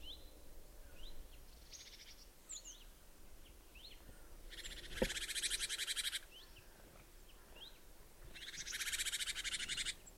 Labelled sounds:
Great Tit (Parus major)